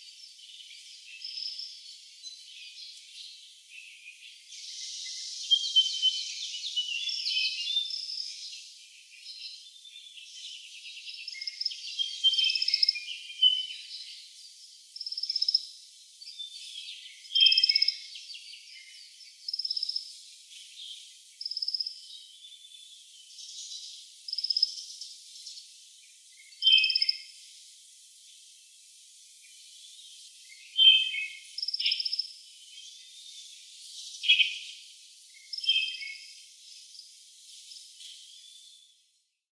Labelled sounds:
Plain Prinia (Prinia inornata)
- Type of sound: song
- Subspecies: extensicauda
- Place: Tianlin Community, Shanghai, China
- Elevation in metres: 10
- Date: 2021-04-28 07:30